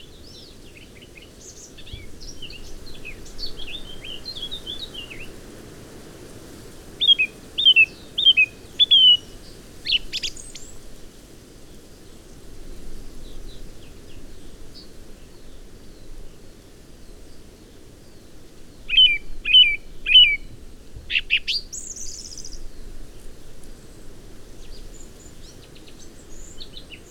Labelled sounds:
Song Thrush (Turdus philomelos)
- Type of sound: song